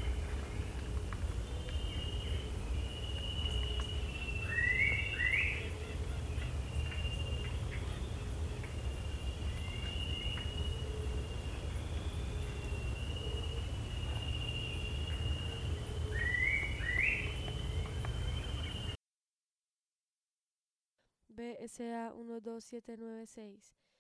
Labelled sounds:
Santa Marta Antpitta (Grallaria bangsi)
- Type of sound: song